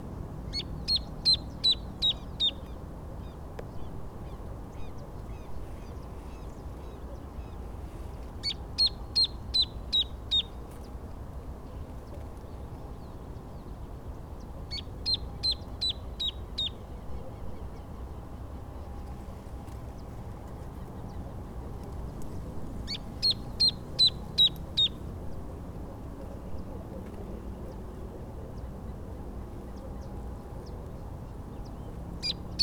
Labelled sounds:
Freckle-breasted Thornbird (Phacellodomus striaticollis)
- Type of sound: song
- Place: Arroyo Ludueña, Funes, Santa Fe, Argentina
- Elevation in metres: 20
- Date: 2023-07-30 09:46
- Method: in the hand
- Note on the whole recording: Individuo vocalizando sin ser visto dentro de la vegetación de un pequeño parche de monte de Acacia caven. Bird singing in a small forest Acacia caven